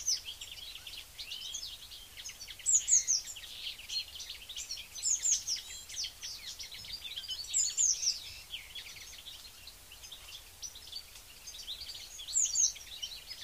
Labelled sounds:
Common Linnet (Linaria cannabina)